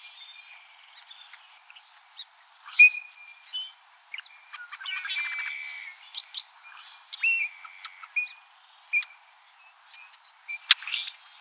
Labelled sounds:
Song Sparrow (Melospiza melodia)
- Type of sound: song